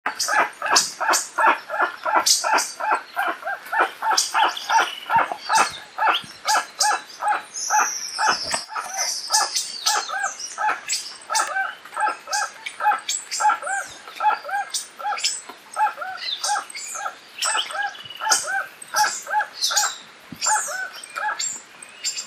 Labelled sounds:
Dusky-legged Guan (Penelope obscura)
- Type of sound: song
- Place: Vila residencial usina GPS Copel, Antonina, Paraná, Brazil
- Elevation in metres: 130
- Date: 2017-11-08 06:58